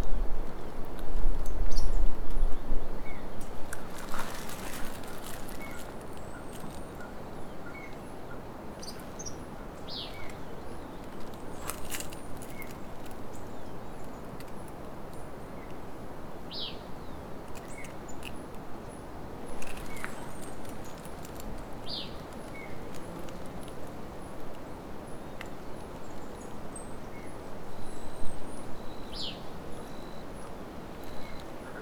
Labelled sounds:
Mountain Elaenia (Elaenia frantzii)
- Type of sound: song